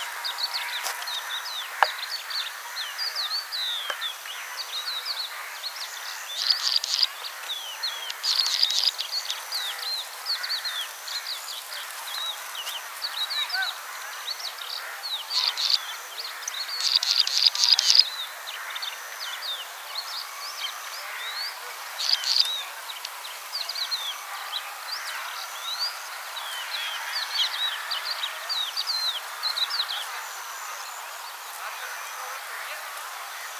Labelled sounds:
Plain Prinia (Prinia inornata)